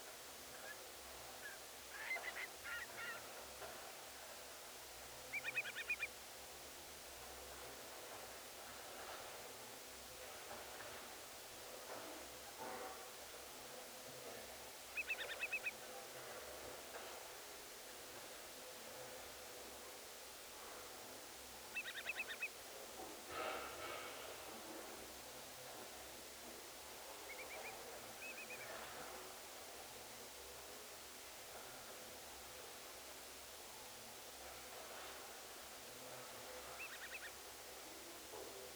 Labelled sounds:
Eurasian Whimbrel (Numenius phaeopus)
- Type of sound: nocturnal flight call